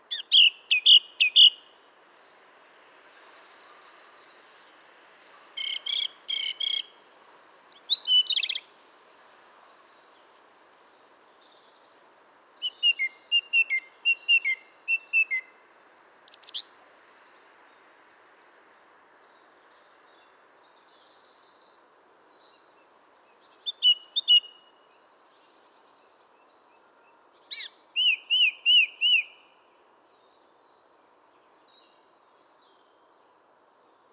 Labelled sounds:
Song Thrush (Turdus philomelos)
- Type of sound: song